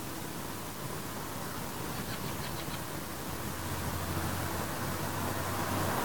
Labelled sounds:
Fieldfare (Turdus pilaris)
- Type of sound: call, flight call, nocturnal flight call
- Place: Massena (near Villeneuve-d'Ascq), Nord, Hauts-de-France, France
- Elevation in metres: 30
- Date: 2021-11-22 21:35